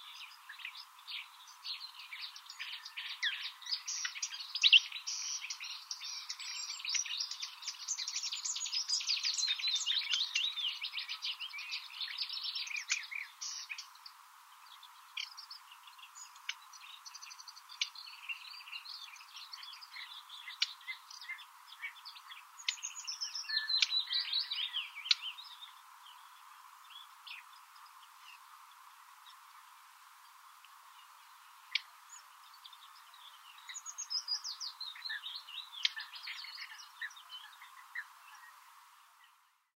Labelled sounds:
Marsh Warbler (Acrocephalus palustris)